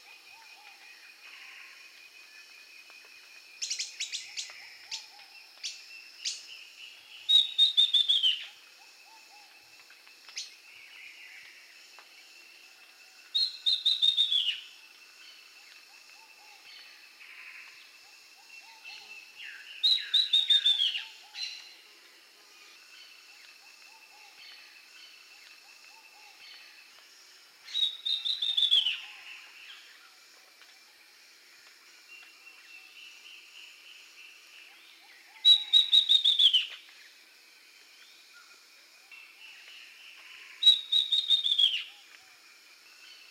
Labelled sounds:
Southern Chestnut-tailed Antbird (Sciaphylax hemimelaena)